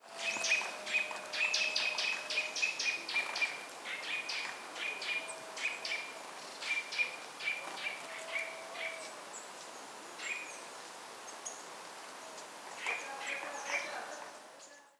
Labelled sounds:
Eurasian Nuthatch (Sitta europaea)
- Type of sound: call
- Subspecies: rubiginosa
- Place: Naharkhoran trail, Gorgan, Golestan Province, Iran
- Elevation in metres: 650
- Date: 2019-11-22 11:15